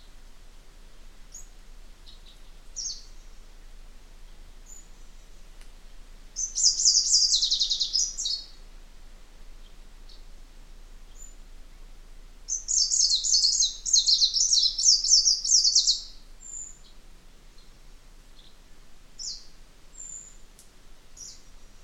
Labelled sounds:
Greenish Warbler (Phylloscopus trochiloides)
- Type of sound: song